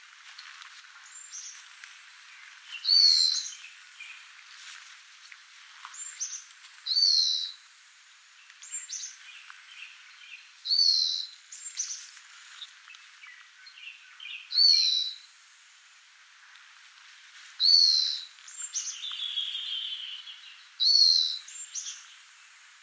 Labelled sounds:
Grey-capped Greenfinch (Chloris sinica)